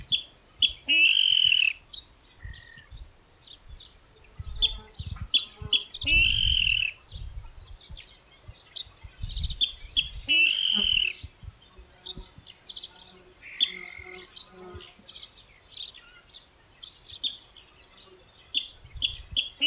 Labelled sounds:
Water Rail (Rallus aquaticus)
- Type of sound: song
- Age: adult
- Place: Spurn Point, East Riding of Yorkshire, England, United Kingdom
- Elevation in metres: 10
- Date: 2021-06-16 09:30
- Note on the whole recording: Prolonged courtship song from deep in the south end of the canal reedbed at Spurn. Possible response from another bird noted in the background during the first half of the recording (unsure)? At least one other Water Rail seen retreating (in flight) from the immediate area towards the Canal Scrape area